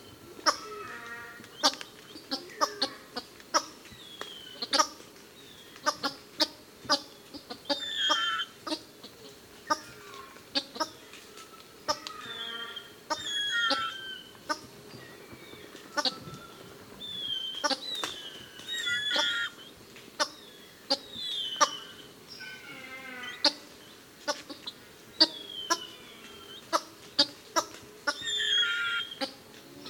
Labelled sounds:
Ocellated Turkey (Meleagris ocellata)
- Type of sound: call
- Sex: female
- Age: juvenile
- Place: Calakmul, Campeche, Mexico
- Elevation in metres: 240
- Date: 2016-08-17 14:30
- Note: Calls from flock including numerous juvenile birds